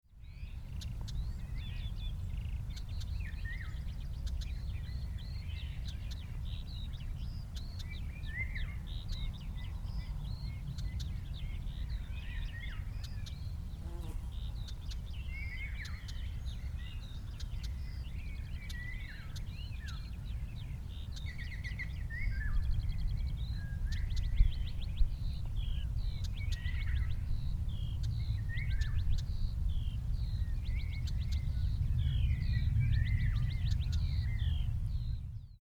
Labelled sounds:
Red-backed Shrike (Lanius collurio)
- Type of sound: alarm call
- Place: Mont Mourex, Gex, Ain, France
- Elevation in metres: 730
- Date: 2008-06-17
- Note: Adults calling on breeding site